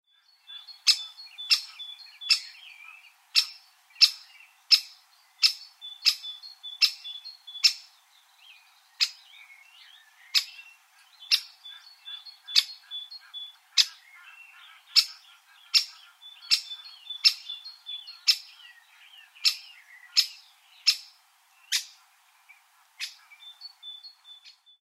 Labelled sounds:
Great Spotted Woodpecker (Dendrocopos major)
- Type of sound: alarm call
- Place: k1a, Meijendel, Wassenaar, ZH, Netherlands
- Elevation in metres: 7
- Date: 2011-05-25 07:35
- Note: Probably near nest. [52.124, 4.315]